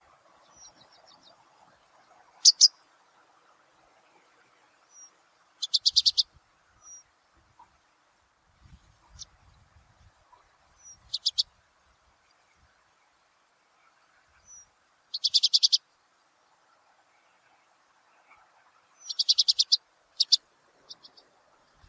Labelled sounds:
Himalayan Beautiful Rosefinch (Carpodacus pulcherrimus)
- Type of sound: call
- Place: Qinghai; near Yushu, China
- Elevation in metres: 4175
- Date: 2005-06-16
- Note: Previously published on AVoCet as AV4164. Certainty: slightly less than 100%. ID determined by: not specifically indicated; recordist normally sees birds recorded and indicates if any question; evidently differs from C. eos call but substantiation required. GPS: Threatened Birds of Asia. noise reduction